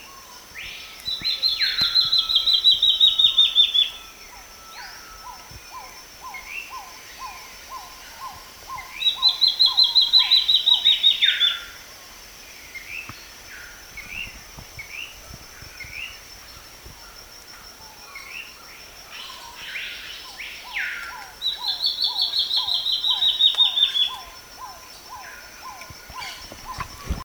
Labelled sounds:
Black-faced Antbird (Myrmoborus myotherinus)
- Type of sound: song